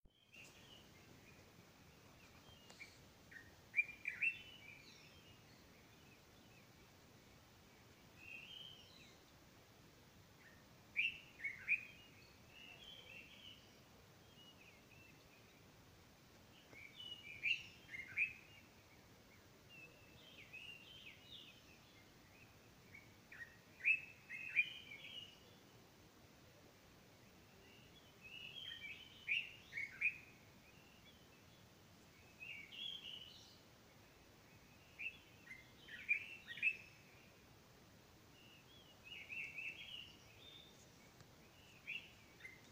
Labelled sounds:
Dark-capped Bulbul (Pycnonotus tricolor)
- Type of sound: song
- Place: Harare, Harare, Harare Province, Zimbabwe
- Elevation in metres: 1500
- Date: 2018-10-24 05:00